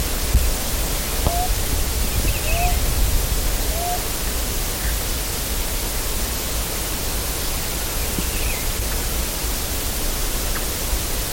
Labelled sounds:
Common Ground Dove (Columbina passerina)
- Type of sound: song
- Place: Morro Vermelho, Nísia Floresta, Rio Grande do Norte, Brazil
- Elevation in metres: 70
- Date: 2004-11-18 06:00